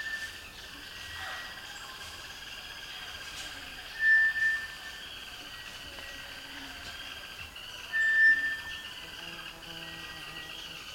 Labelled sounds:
Cinereous Tinamou (Crypturellus cinereus)
- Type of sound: song